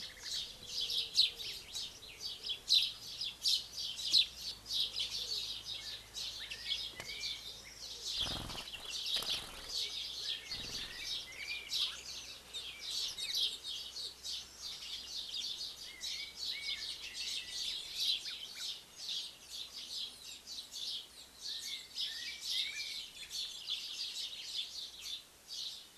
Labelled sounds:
House Sparrow (Passer domesticus)